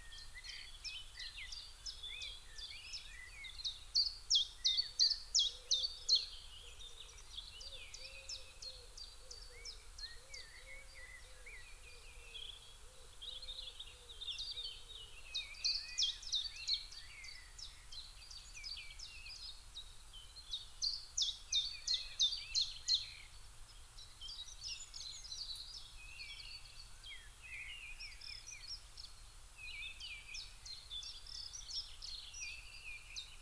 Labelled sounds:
Common Chiffchaff (Phylloscopus collybita)
- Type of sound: song